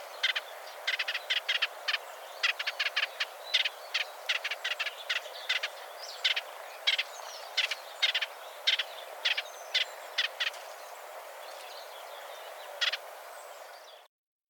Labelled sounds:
Balearic Warbler (Curruca balearica)
- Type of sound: call
- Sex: male
- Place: Vall de Boquer, Mallorca, Spain
- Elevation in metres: 80
- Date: 2021-11-02 16:30